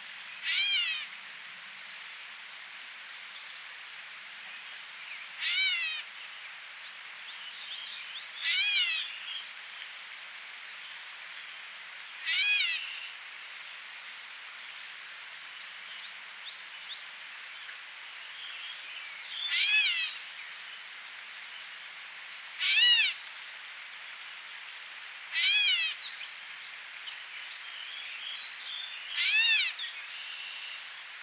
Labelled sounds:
Grey Catbird (Dumetella carolinensis)
- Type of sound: call